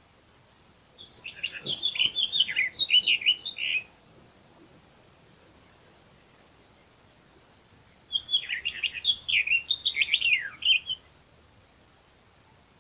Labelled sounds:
Barred Warbler (Curruca nisoria)
- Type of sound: song